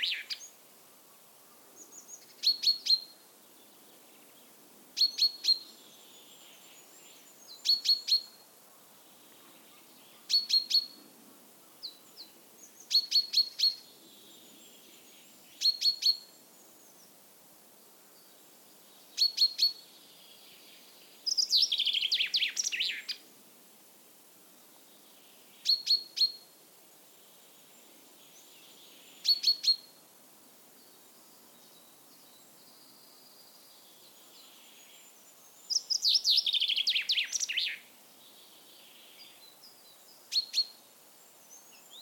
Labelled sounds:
Common Chaffinch (Fringilla coelebs)